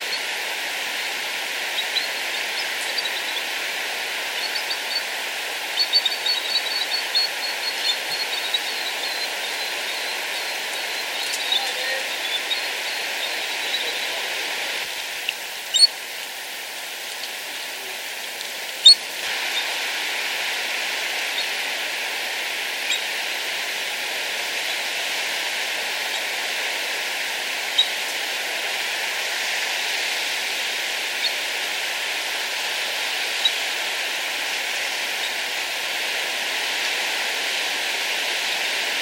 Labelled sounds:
Beach Stone-curlew (Esacus magnirostris)
- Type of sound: call
- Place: Tanimbar Selatan, Maluku Tenggara Barat, Maluku, Indonesia
- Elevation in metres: 0
- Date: 2014-10-18 15:30